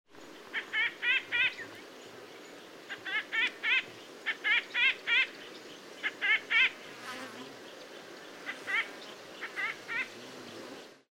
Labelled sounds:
Yellow-bellied Greenbul (Chlorocichla flaviventris)
- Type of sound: call
- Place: Mutulanganga area, Southern province, Zambia
- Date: 2017-12-05 08:30